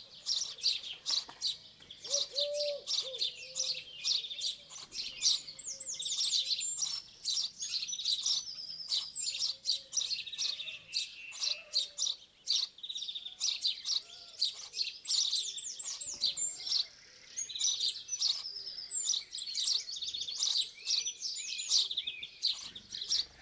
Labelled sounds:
Eurasian Tree Sparrow (Passer montanus)